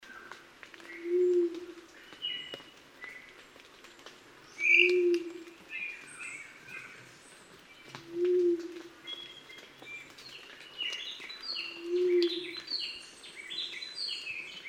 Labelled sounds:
White-faced Quail-Dove (Zentrygon albifacies)
- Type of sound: song
- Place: Campamento El Triunfo, Chiapas, Mexico
- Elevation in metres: 1900
- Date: 2015-03-26 07:23
- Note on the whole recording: featuring one of the three counter-singing birds of the prior recording XC334765; not seen